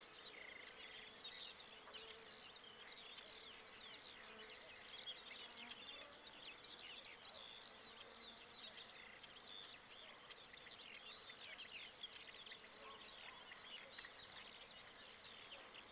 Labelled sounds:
Booted Warbler (Iduna caligata)
- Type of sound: call
- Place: Kilemarskiy rayon, Mari El Republic, Russian Federation
- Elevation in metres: 90
- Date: 2013-05-30 04:30